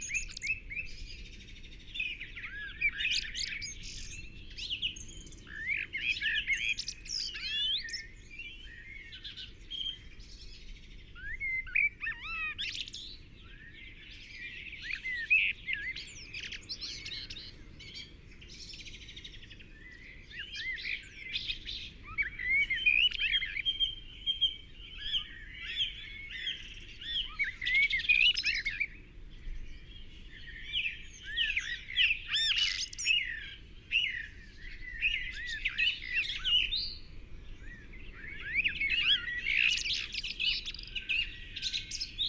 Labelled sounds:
Common Blackbird (Turdus merula)
- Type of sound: song